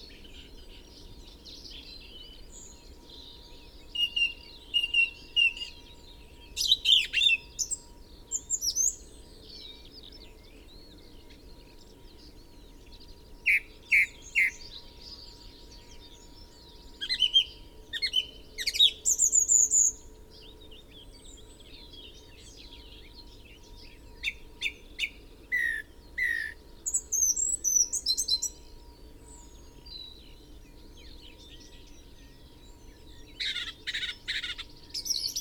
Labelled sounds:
Song Thrush (Turdus philomelos)
- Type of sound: song